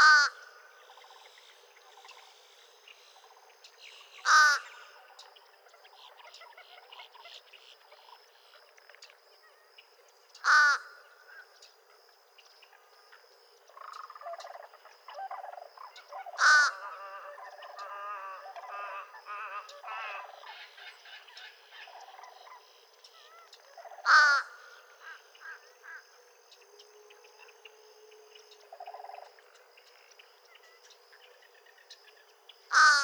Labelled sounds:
Fish Crow (Corvus ossifragus)
- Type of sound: call